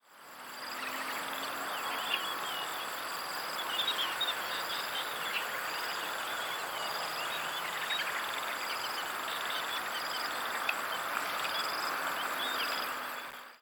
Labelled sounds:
White-headed Munia (Lonchura maja)
- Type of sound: call, song
- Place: Malaysian Rubber Research Institute, Selangor, Malaysia
- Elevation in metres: 30
- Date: 2017-01-16 17:33